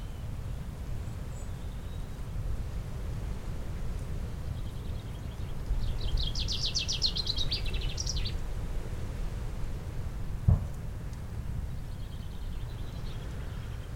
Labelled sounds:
Common Chaffinch (Fringilla coelebs)
- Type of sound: song